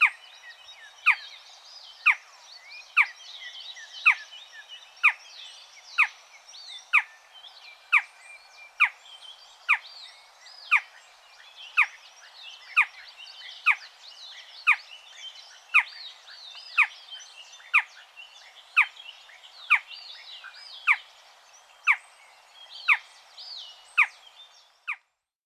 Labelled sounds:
Junin Tapaculo (Scytalopus gettyae)